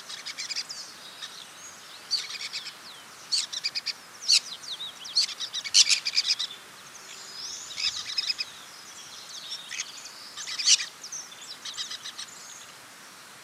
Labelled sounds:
Green-cheeked Parakeet (Pyrrhura molinae)